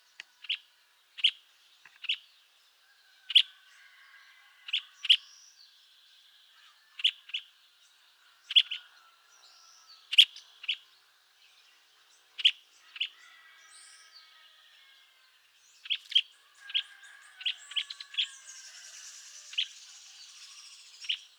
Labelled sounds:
Grey Silky-flycatcher (Ptiliogonys cinereus)
- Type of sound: call
- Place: San Pablo Etla, San Pablo Etla, Oaxaca, Mexico
- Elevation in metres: 1800
- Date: 2023-05-11 06:00